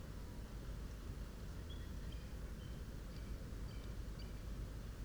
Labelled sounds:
Eurasian Stone-curlew (Burhinus oedicnemus)
- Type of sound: nocturnal flight call
- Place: Saint-Junien, Haute-Vienne, Nouvelle-Aquitaine, France
- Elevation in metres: 220
- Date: 2022-04-05 22:40